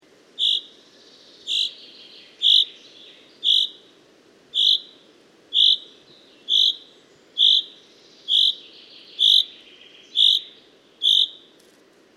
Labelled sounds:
Common Chaffinch (Fringilla coelebs)
- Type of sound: call, song
- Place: Bialowieza, Poland
- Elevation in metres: 170
- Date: 2012-05-19 00:00